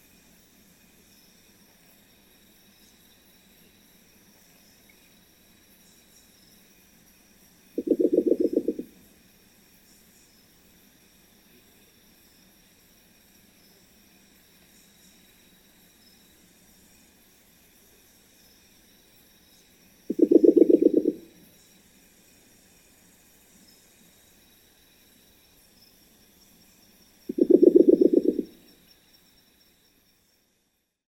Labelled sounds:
Tawny-browed Owl (Pulsatrix koeniswaldiana)
- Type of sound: Song